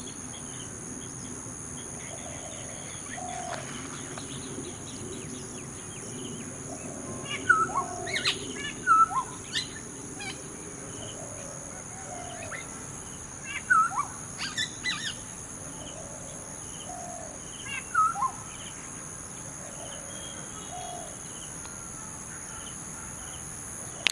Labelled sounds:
Black-hooded Oriole (Oriolus xanthornus)
- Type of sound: call